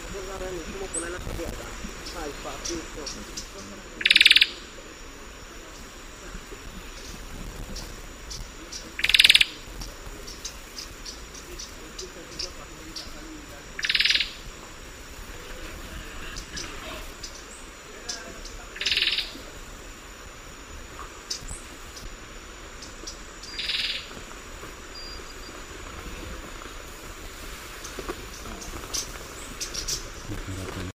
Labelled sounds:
Bay Wren (Cantorchilus nigricapillus)
- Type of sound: song